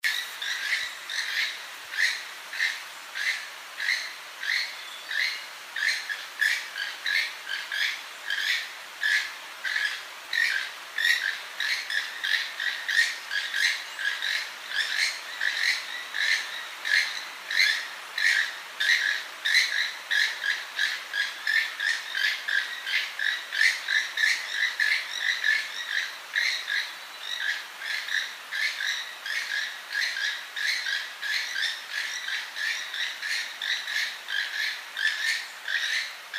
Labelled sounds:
Keel-billed Toucan (Ramphastos sulfuratus)
- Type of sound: call
- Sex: female, male
- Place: Reserva Curi-Cancha, Monteverde, Costa Rica
- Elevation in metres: 1500
- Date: 2016-07-30 15:30
- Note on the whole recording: There were at least 3 birds in high up in the trees above me (about 35ft away) and at least two are vocalizing in this recording. Also discovered later on a night hike that at least two of the birds use this area as a sleeping roost. Amplified and high pass filter with Audacity